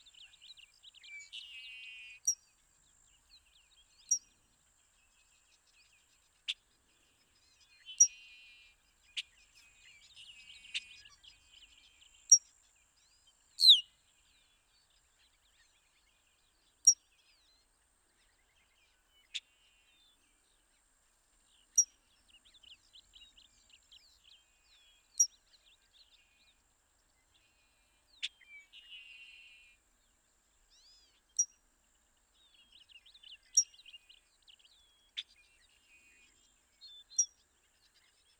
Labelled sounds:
Red-winged Blackbird (Agelaius phoeniceus)
- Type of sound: call